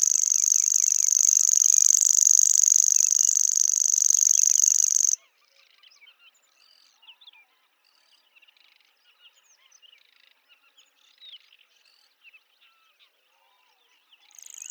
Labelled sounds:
Common Grasshopper Warbler (Locustella naevia)
- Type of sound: song